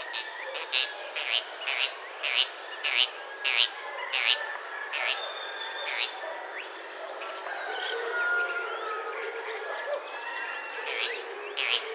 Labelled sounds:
Masked Tityra (Tityra semifasciata)